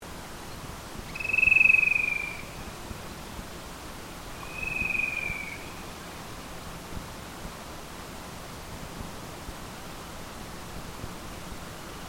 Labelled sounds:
Fan-tailed Cuckoo (Cacomantis flabelliformis)
- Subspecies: excitus
- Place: Grasberg, Freeport, Snow Mts, Papua, Indonesia
- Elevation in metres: 3800
- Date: 2000-08-02 12:55